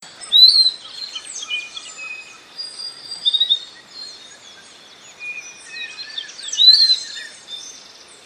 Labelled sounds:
Piratic Flycatcher (Legatus leucophaius)
- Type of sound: song
- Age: adult
- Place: Nerópolis, Goiás-Fundação Paulo de Tarso, Brazil
- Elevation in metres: 850
- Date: 2021-09-16 7:39